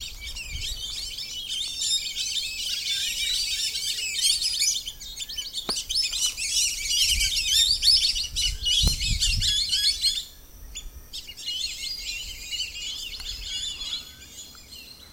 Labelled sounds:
Black-bellied Whistling Duck (Dendrocygna autumnalis)
- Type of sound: flight call
- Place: Botucatu, São Paulo, Brazil
- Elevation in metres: 850
- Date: 2019-04-14 09:30